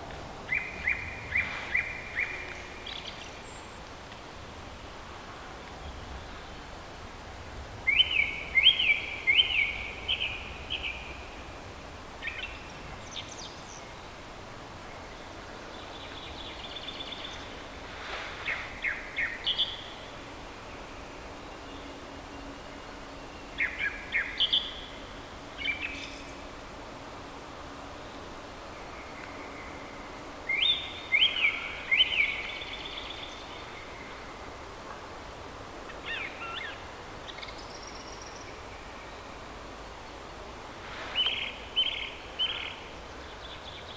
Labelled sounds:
Song Thrush (Turdus philomelos)
- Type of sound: song